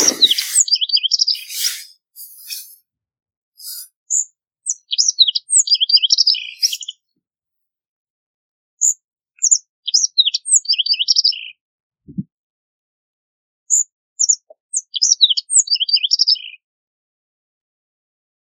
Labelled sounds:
Rock Bunting (Emberiza cia)
- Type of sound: song